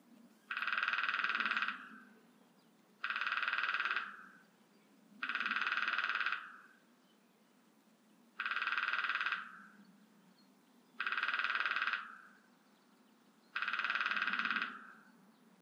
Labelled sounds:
Lesser Spotted Woodpecker (Dryobates minor)
- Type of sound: drumming
- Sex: male
- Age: adult
- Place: Dahme-Spreewald (near Heidesee), Brandenburg, Germany
- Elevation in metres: 40
- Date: 2022-02-28 13:48